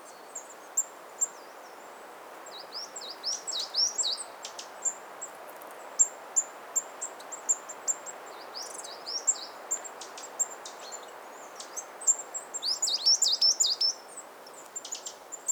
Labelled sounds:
Coal Tit (Periparus ater)